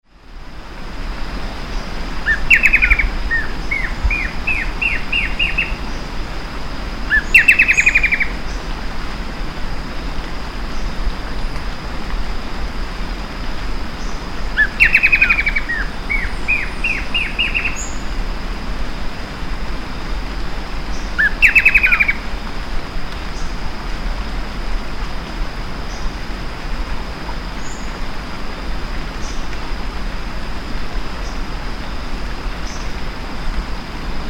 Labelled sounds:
Blackish Antbird (Cercomacra nigrescens)
- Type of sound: duet, song
- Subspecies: notata
- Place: Above Cirialo, Cusco, Peru
- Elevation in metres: 1650
- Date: 2009-03-31 8:15